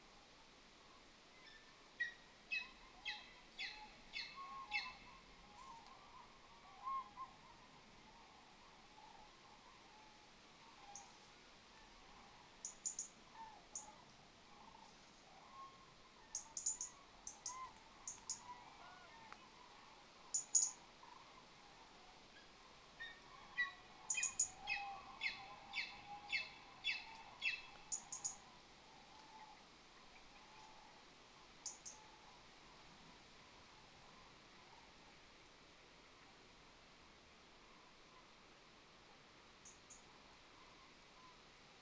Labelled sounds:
Greater Spotted Eagle (Clanga clanga)